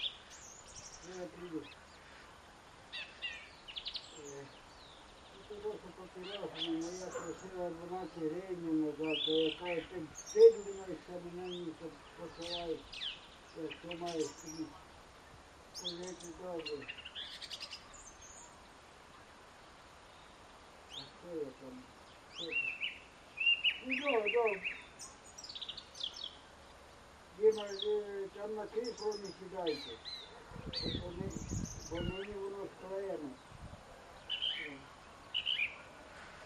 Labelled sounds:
Song Thrush (Turdus philomelos)
- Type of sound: song